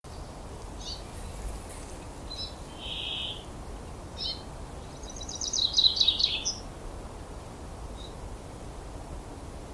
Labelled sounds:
Brambling (Fringilla montifringilla)
- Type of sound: call, song
- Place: Jyväskylä sub-region (near Jyväskylä), Jyväskylä, Central Finland, Finland
- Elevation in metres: 20
- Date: 2021-04-14 16:15